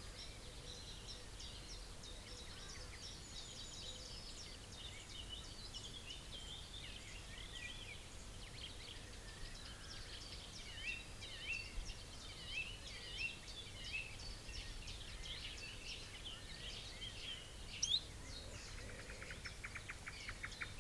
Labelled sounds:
Common Chiffchaff (Phylloscopus collybita)
- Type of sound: call